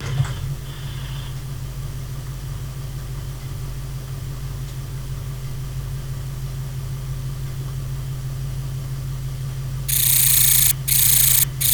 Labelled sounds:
Gavrogo Bush-cricket (Rhacocleis crypta)
- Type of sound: calling song
- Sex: male
- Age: adult
- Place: Arta, Mt. Gavrogo (21° 15' E, 39° 13' N), elev. 1600-1800 m, coll. K.-G. Heller, M. Heller, M. Volleth, location: loc_HEL03022, Greece
- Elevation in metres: 1600
- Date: 2003-08-18 22:45
- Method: studio recording
- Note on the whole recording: original filename: PTCR0304 ungefiltert.wav, in großem Droso-Plastikröhrchen; Vibration?, 1 kHz Hochpass